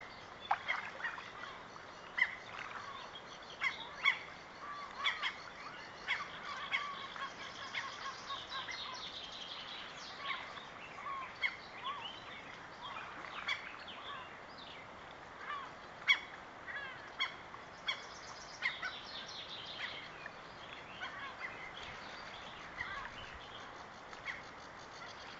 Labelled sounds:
Common Gull (Larus canus)
- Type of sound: alarm call
- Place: Russian Federation Yurinskiy rayon, Mari El Republic, Russian Federation
- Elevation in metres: 60
- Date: 2013-06-16 06:00